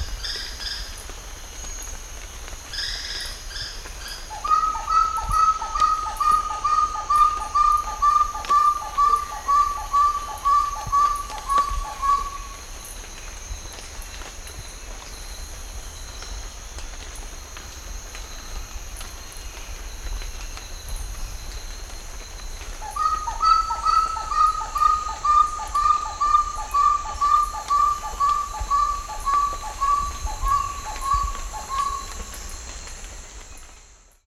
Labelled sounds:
Rufous-fronted Wood Quail (Odontophorus erythrops)